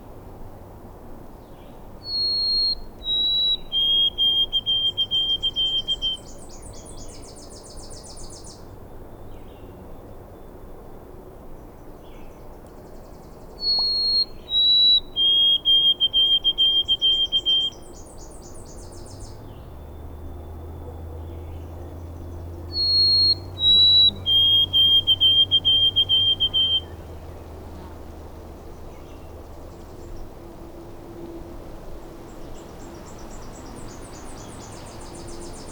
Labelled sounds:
White-throated Sparrow (Zonotrichia albicollis)
- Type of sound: song